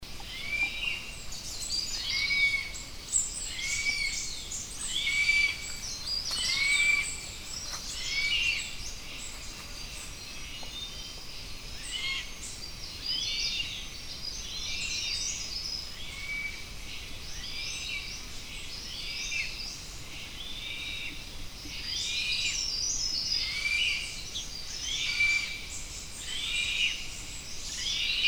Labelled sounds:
Black Eagle (Ictinaetus malaiensis)
- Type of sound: call
- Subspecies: malaiensis
- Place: Bukit Fraser, border of Pahang and Selangor, Malaysia
- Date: 2010-06-06 11:10
- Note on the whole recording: Pair chasing each other close above canopy along High Pines trail